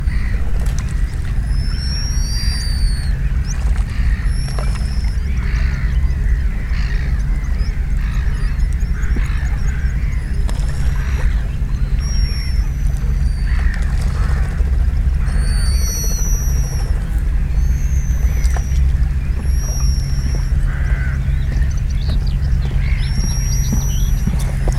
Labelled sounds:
Black Guillemot (Cepphus grylle)
- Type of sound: call
- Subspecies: grylle
- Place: Hirsholm, Frederikshavn Municipality, North Denmark Region, Denmark
- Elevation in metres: 1
- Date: 2022-06-04 10:30
- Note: Recorded at breeding colony